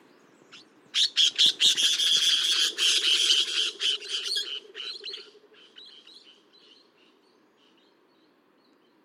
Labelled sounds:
Rusty-faced Parrot (Hapalopsittaca amazonina)
- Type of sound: call
- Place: Onzaga road near Soata, Boyaca, Colombia
- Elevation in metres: 2700
- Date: 2017-01-19 08:00